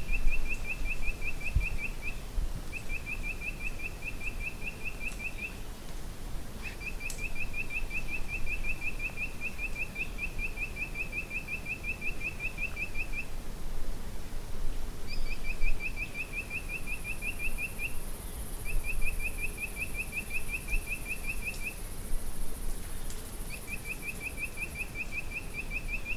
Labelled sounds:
Piratic Flycatcher (Legatus leucophaius)
- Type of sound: song